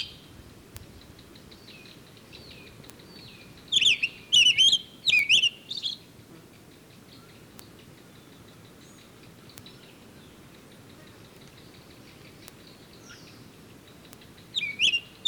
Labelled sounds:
Plumbeous-backed Thrush (Turdus reevei)
- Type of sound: song